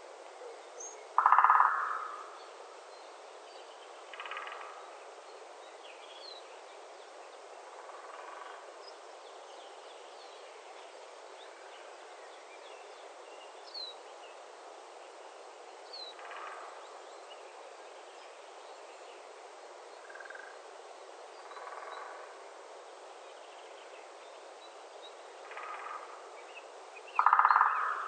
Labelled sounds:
Great Spotted Woodpecker (Dendrocopos major)